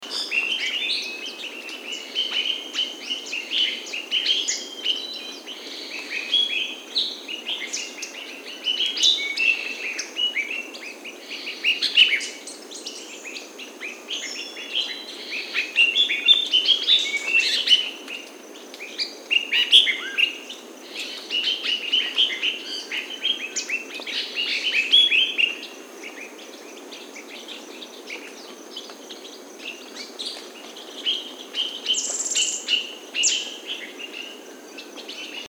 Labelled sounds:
Ashy Bulbul (Hemixos flavala)
- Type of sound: call, song
- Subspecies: flavala
- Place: Mishmi, nr Chidu (km10-12), Arunachal Pradesh, India
- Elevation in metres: 650
- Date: 2013-04-11 14:06